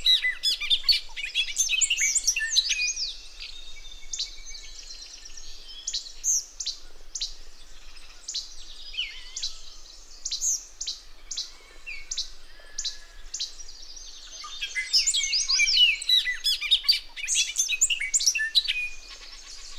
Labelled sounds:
Bobolink (Dolichonyx oryzivorus)
- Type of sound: song